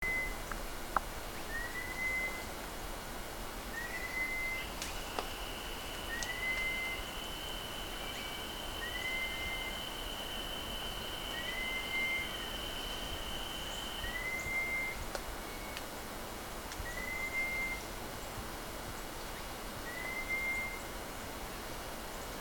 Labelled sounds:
Bicolored Antpitta (Grallaria rufocinerea)
- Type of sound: call
- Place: Rio Blanco, Manizales, Caldas, Colombia
- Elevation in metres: 2500
- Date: 2010-01-27 14:30
- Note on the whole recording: bird not seen calling